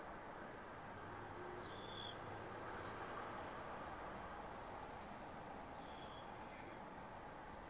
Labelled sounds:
Water Rail (Rallus aquaticus)
- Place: Great Britain (near Highbridge), Somerset, England, United Kingdom
- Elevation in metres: 10
- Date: 2021-09-05 05:30